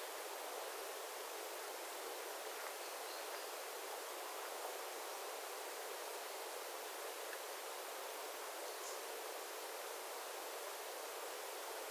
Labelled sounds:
Tawny Owl (Strix aluco)
- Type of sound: song